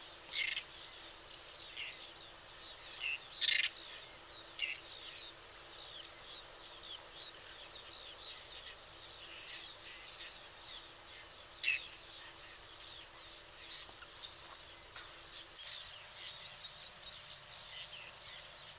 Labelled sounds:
Yellow-crowned Bishop (Euplectes afer)